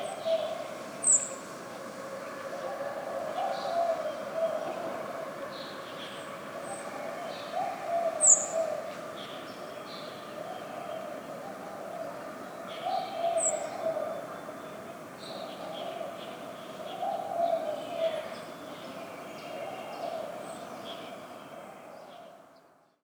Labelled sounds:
Pale Thrush (Turdus pallidus)
- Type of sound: call